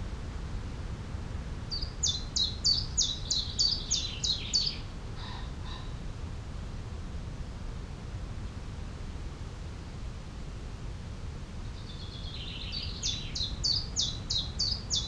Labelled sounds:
Common Chiffchaff (Phylloscopus collybita)
- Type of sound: song